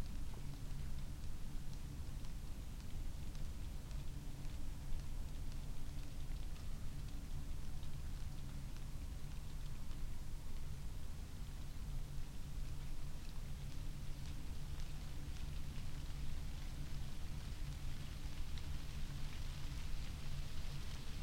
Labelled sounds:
Tawny Owl (Strix aluco)
- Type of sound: call